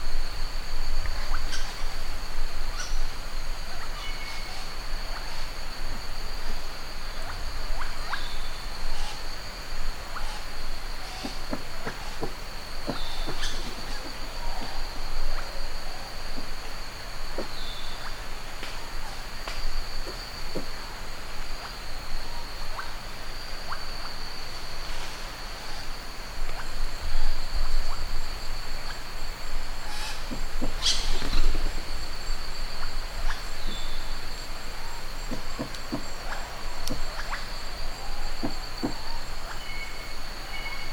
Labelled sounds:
Great Slaty Woodpecker (Mulleripicus pulverulentus)
- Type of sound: call
- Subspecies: pulverulentus
- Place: Ulu Mudah, Kedah (nr Earth Lodge), Malaysia
- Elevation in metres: 150
- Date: 2011-11-14 08:05
- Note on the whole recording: quiet contact calls whilst feeding and at the end, calls in brief flight